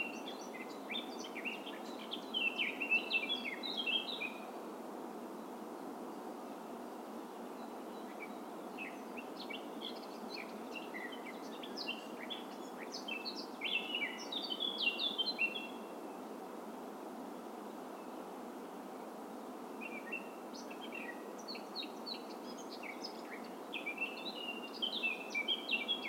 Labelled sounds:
Eurasian Blackcap (Sylvia atricapilla)
- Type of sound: song